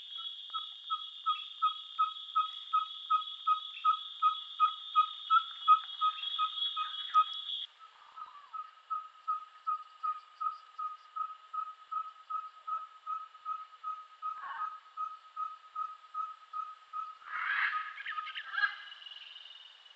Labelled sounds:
Ferruginous Pygmy Owl (Glaucidium brasilianum)
- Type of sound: song